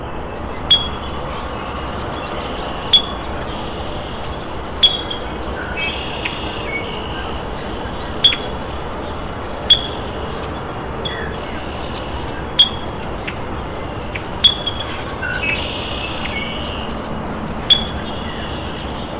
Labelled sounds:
Red-winged Blackbird (Agelaius phoeniceus)
- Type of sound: call
- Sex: male
- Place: Ohio, Crane Creek SP, United States
- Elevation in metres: 175
- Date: 2007-04-26